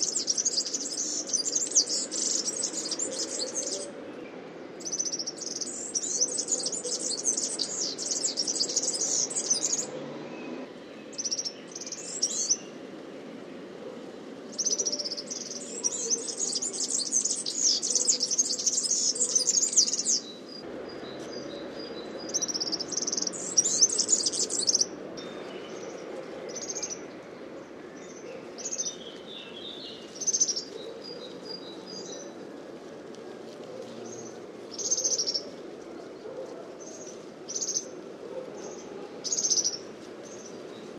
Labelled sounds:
European Serin (Serinus serinus)
- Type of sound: song